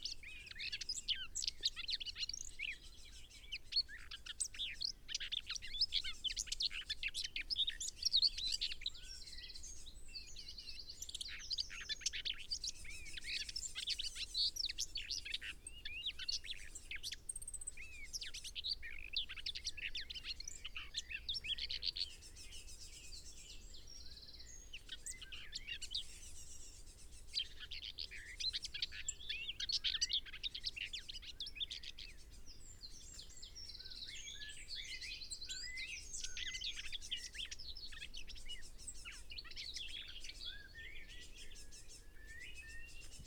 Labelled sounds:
Common Whitethroat (Curruca communis)
- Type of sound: song